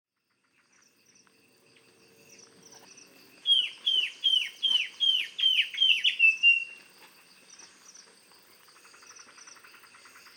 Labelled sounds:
Puvel's Illadopsis (Illadopsis puveli)
- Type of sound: song
- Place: Kakum NP (Abrufo Forest), Ghana
- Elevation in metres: 170
- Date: 2017-11-06 06:28